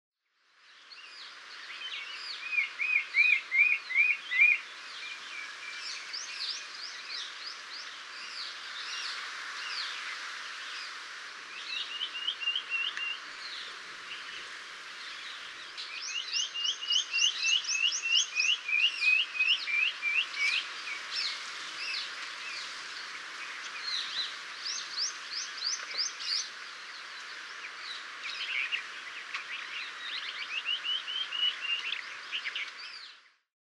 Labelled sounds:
Sri Lanka Woodshrike (Tephrodornis affinis)
- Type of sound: song
- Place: Yala National Park, Sri Lanka
- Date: 2016-03-26 15:00